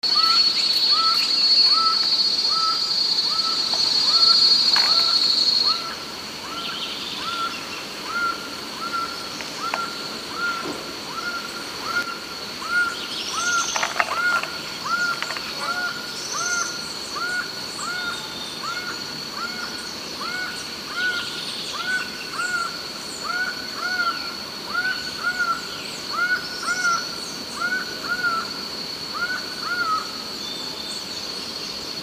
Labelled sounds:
Laughing Falcon (Herpetotheres cachinnans)
- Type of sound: song
- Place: Posada Turistica Kenisha, Matinica parte baja, Ibagué, Tolima, Colombia
- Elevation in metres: 1200
- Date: 2016-09-16 08:48